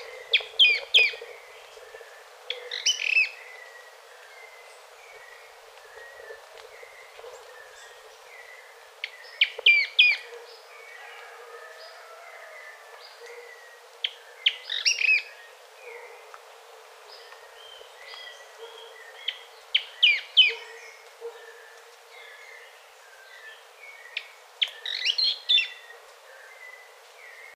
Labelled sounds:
Serra do Mar Tyrant-Manakin (Neopelma chrysolophum)
- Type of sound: song